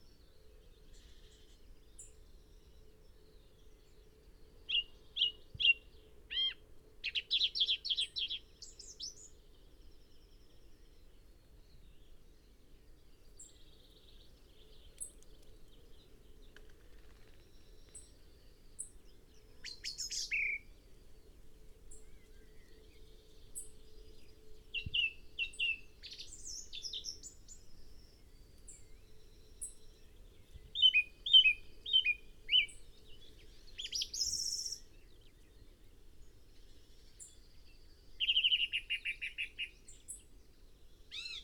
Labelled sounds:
Song Thrush (Turdus philomelos)
- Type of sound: song